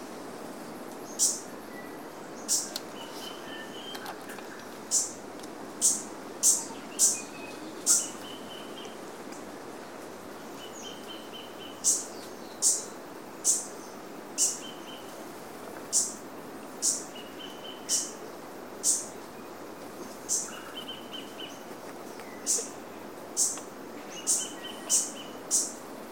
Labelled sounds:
Stitchbird (Notiomystis cincta)
- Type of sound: call